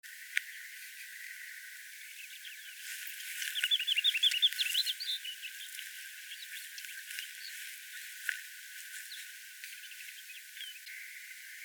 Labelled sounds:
Hume's Whitethroat (Sylvia althaea)
- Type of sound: song
- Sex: male
- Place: Zhanakorgan District, Kyzylorda Province, Kazakhstan
- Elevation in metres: 360
- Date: 2014-05-03 10:30